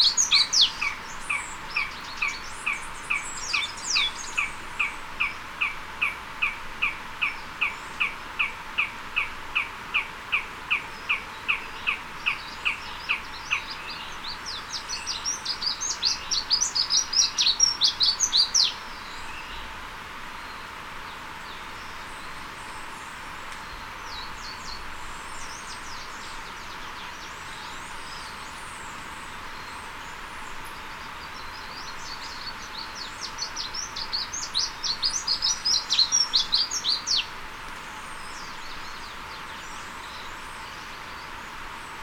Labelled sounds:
Rufous-vented Tapaculo (Scytalopus femoralis)
- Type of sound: song